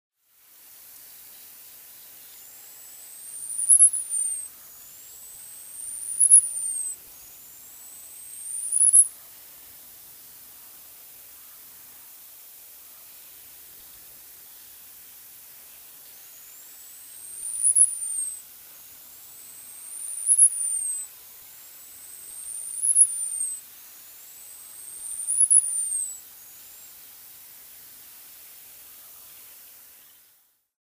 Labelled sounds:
Costa's Hummingbird (Calypte costae)
- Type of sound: song
- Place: Otay Mountain, near Dulzura, San Diego County, California, United States
- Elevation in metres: 1000
- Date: 2020-06-17 08:33
- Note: not seen, flight not detected, presumed perched